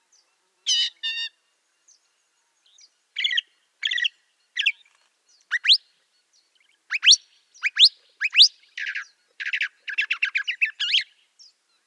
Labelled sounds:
Northern Mockingbird (Mimus polyglottos)
- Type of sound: song